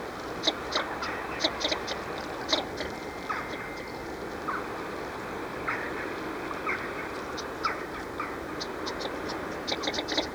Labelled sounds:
Northern Shoveler (Spatula clypeata)
- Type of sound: call, nocturnal flight call, song
- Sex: male
- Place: Arrondissement de Quimper (near Pont-Croix), Finistère, Bretagne, France
- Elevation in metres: 0
- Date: 2023-12-17 05:30